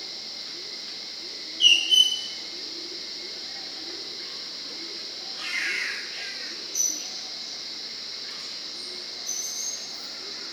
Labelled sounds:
Spotted Catbird (Ailuroedus maculosus)